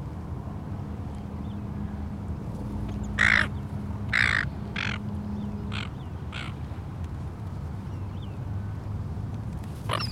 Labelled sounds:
Silver Gull (Chroicocephalus novaehollandiae)